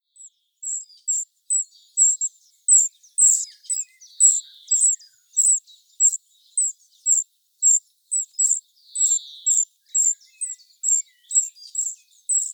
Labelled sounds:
Eurasian Wren (Troglodytes troglodytes)
- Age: juvenile
- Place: Duisburg, Ruhrgebiet, Nordrhein-Westfalen, Germany
- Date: 2016-07-12 11:17